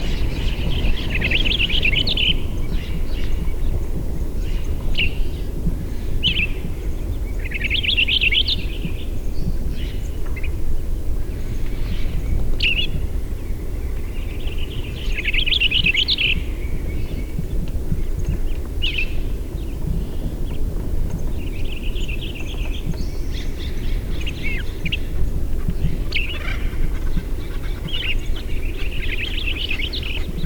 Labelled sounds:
Purple Finch (Haemorhous purpureus)
- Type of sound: song
- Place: Charlton Flat, Angeles National Forest, Los Angeles County, California, United States
- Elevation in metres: 1600
- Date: 2014-03-05 07:07
- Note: Natural vocalizations. Habitat: conifers that burned in 2009 with recovering chaparral. Equipment: Olympus LS-10S equipped with a Telinga 22 inch paraboloid & a Sennheiser ME62 microphone. Modifications to the file: cropped slightly